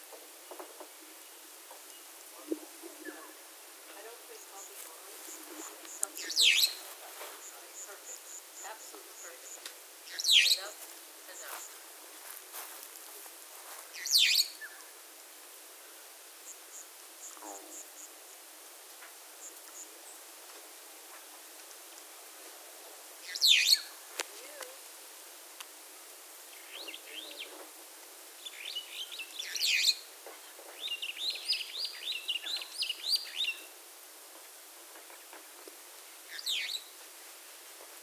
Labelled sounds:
Rüppell's Starling (Lamprotornis purpuroptera)
- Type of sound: song